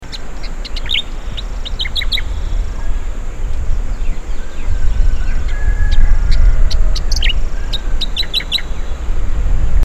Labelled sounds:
Striated Grassbird (Megalurus palustris)
- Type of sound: song
- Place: Assam side of Arunachal border on road to Tenga, India
- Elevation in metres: 200
- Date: 2012-04-18 07:00